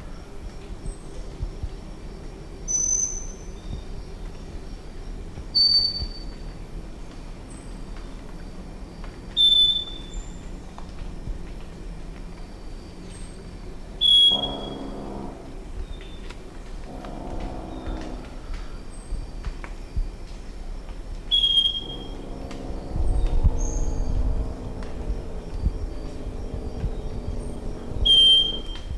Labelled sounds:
Southern Nightingale-Wren (Microcerculus marginatus)
- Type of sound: song